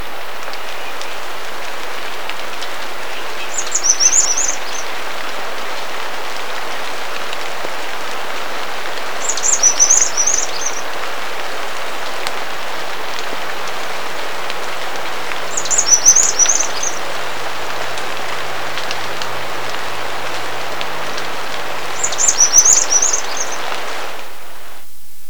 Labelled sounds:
Rusty Flowerpiercer (Diglossa sittoides)
- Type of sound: call
- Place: Parque Regional Barbas-Bremen, Filandia, Quindio. Sector Barbas, Colombia
- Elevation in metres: 1800
- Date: 2008-01-17 15:30
- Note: OHM022B 1151, después de lluvia